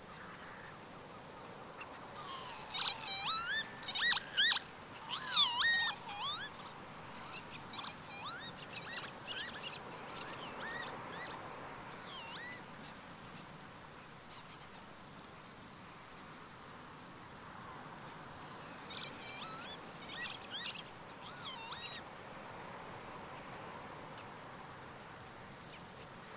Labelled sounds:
Northern Lapwing (Vanellus vanellus)
- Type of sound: nocturnal flight call